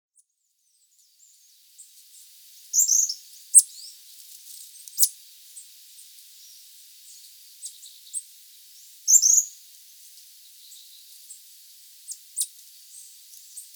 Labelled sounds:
Bananaquit (Coereba flaveola)
- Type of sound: call
- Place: Guarau, Peruibe, Sao Paulo, Brazil
- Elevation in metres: 10
- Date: 2020-11-05 06:53